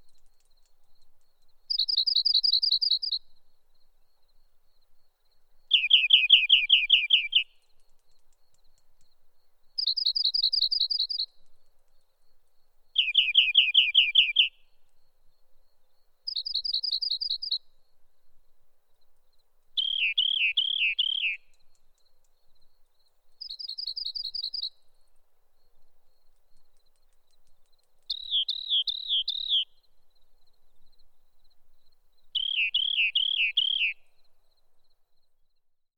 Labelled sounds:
Rock Wren (Salpinctes obsoletus)
- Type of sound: song